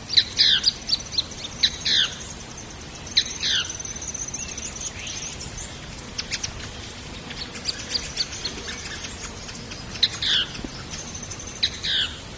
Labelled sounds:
White-browed Tapaculo (Scytalopus superciliaris)
- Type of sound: song